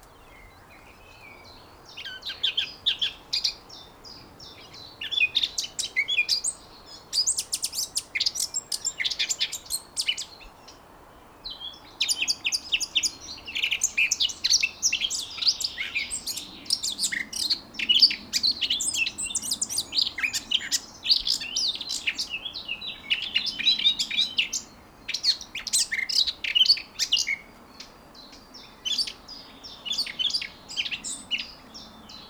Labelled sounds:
Eurasian Blackcap (Sylvia atricapilla)
- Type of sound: subsong